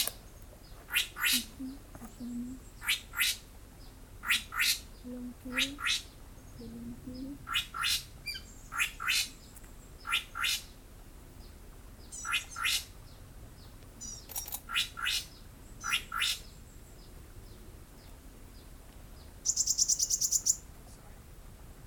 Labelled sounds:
Greater Racket-tailed Drongo (Dicrurus paradiseus)
- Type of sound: call